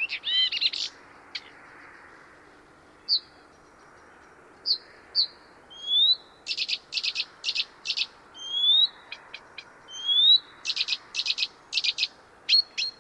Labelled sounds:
Blyth's Reed Warbler (Acrocephalus dumetorum)